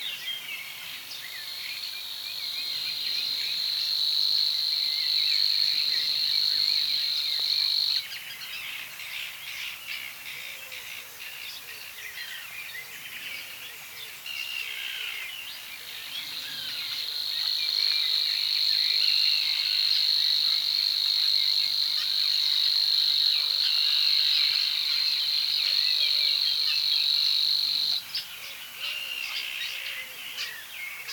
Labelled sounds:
Savi's Warbler (Locustella luscinioides)
- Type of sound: song
- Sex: male
- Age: adult
- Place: Zagreb, City of Zagreb, Croatia
- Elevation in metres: 110
- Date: 2023-05-31 18:00